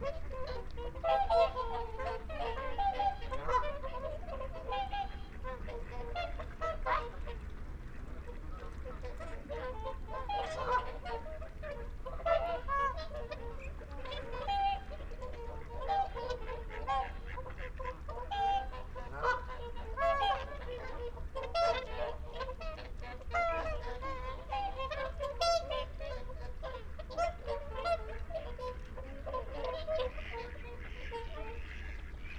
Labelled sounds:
Whooper Swan (Cygnus cygnus)